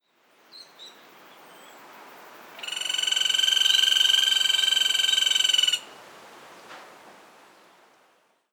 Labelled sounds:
Golden-olive Woodpecker (Colaptes rubiginosus)
- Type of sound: song
- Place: Hornito, Gualaca, Provincia de Chiriquí, Panama
- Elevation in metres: 1200
- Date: 2020-03-19 14:00